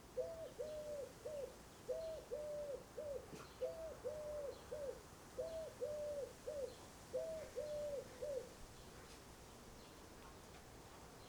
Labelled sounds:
Eurasian Collared Dove (Streptopelia decaocto)
- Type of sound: song
- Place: Gmina Krzemieniewo (near Bojanice), leszczyński, Wielkopolskie, Poland
- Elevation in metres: 100
- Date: 2020-08-29 13:00